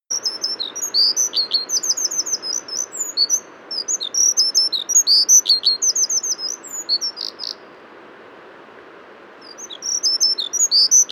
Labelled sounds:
Plumbeous Water Redstart (Phoenicurus fuliginosus)
- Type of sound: song
- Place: Dajia River, Taiwan
- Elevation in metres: 1700
- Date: 2020-01-21 10:00